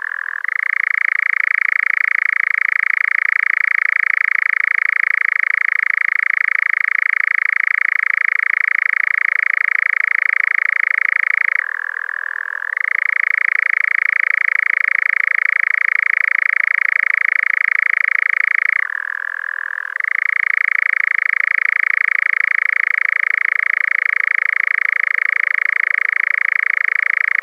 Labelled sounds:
European Nightjar (Caprimulgus europaeus)
- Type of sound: song